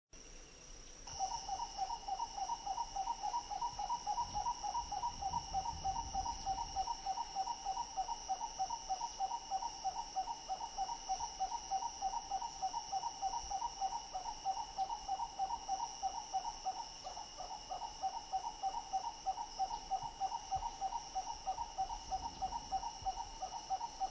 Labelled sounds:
Spot-winged Wood Quail (Odontophorus capueira)
- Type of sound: call
- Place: Monte San Pedro Mi, Itapúa Department, Paraguay
- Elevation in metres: 220
- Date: 2001-10-05 18:00
- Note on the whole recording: Calls of a quail group at sunset. (Argentinian time was 19:00). With a torchlight I saw at least 3-4 individuals in the forest undergrowth